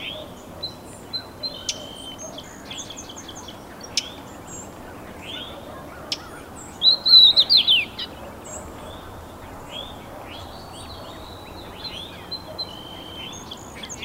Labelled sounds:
Red Fox Sparrow (Passerella iliaca)